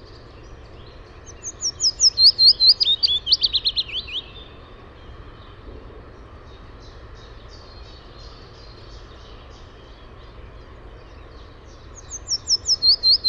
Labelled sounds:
Willow Warbler (Phylloscopus trochilus)
- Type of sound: song